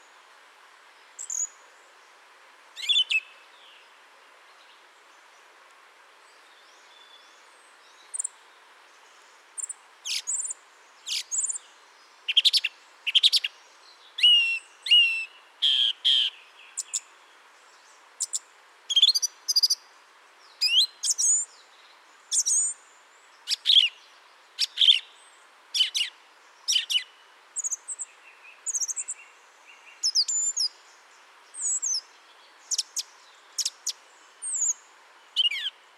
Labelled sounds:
Song Thrush (Turdus philomelos)
- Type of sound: song